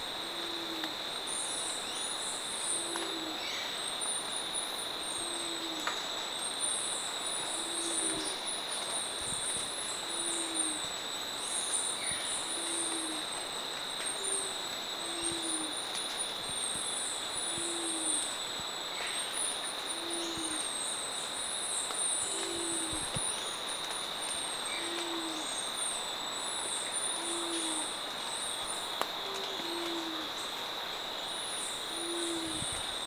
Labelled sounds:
Olive-striped Flycatcher (Mionectes olivaceus)
- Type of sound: song